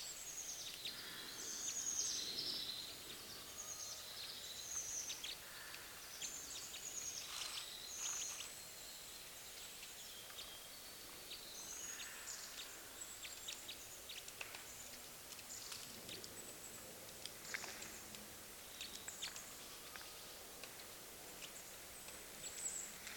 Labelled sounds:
Red Crossbill (Loxia curvirostra)
- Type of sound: call